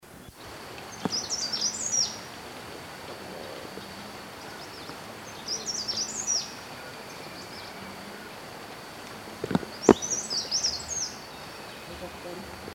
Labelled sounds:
Island Leaf Warbler (Phylloscopus poliocephalus)
- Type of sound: song
- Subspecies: giulianettii
- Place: Papua New Guinea 'Ambua Lodge', Southern Highlands, Papua New Guinea
- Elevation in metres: 2030
- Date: 2006-12-28 18:00